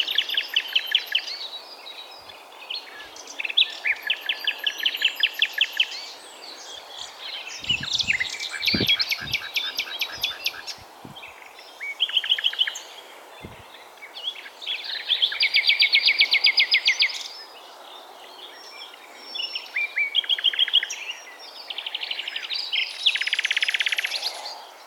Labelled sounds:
Common Nightingale (Luscinia megarhynchos)
- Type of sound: song